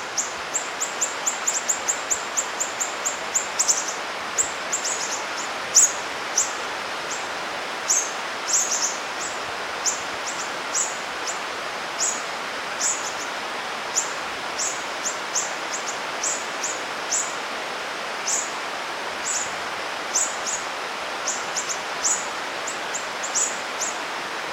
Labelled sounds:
Sumatran Bulbul (Ixos sumatranus)
- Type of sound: call